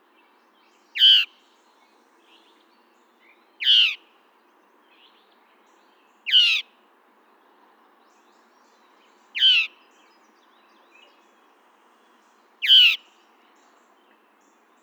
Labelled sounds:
Veery (Catharus fuscescens)